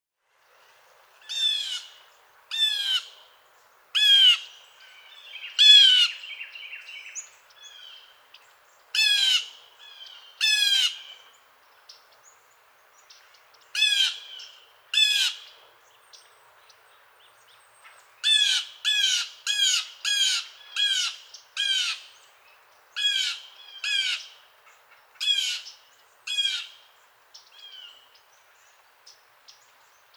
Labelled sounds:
Blue Jay (Cyanocitta cristata)
- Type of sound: call
- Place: Oak Hammock Trail, Merritt Island NWR, Brevard County, Florida, United States
- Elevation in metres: 0
- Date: 2014-01-12 08:17
- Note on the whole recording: three Blue Jays, I only saw the closer bird which dropped down to the ground to feed early in the recording oak habitat